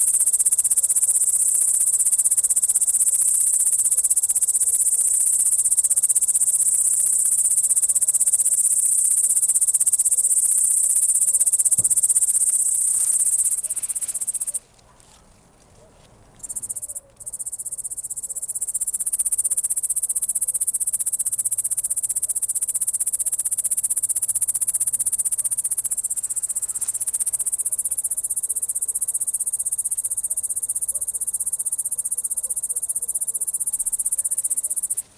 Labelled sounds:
Upland Green Bush-cricket (Tettigonia cantans)
- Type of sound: calling song